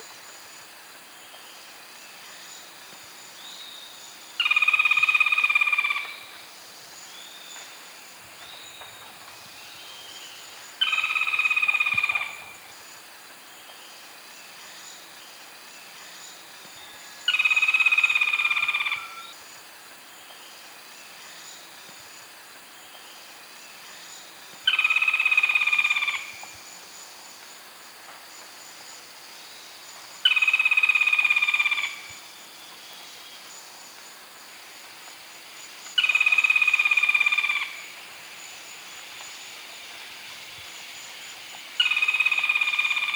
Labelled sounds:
Olive-backed Foliage-gleaner (Automolus infuscatus)
- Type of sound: song